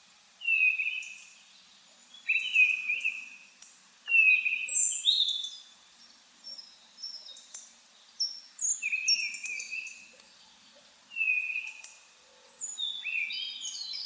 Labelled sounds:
Mistle Thrush (Turdus viscivorus)